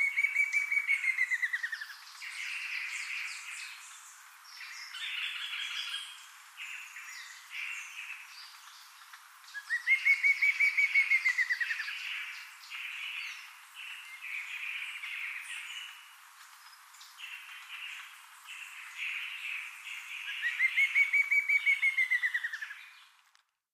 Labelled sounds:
Spot-breasted Antvireo (Dysithamnus stictothorax)
- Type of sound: song